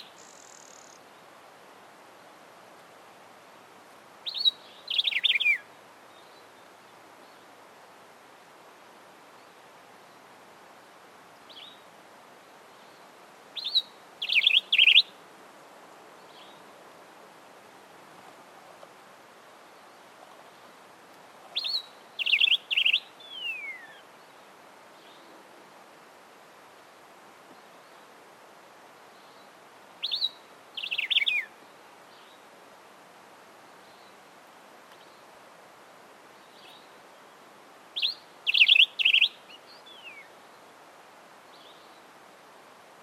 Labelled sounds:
Sombre Greenbul (Andropadus importunus)
- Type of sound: song